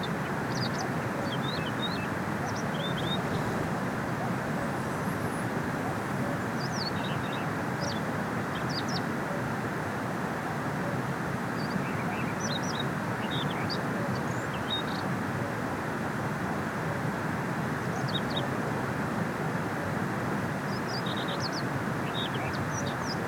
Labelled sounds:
Siberian Rubythroat (Calliope calliope)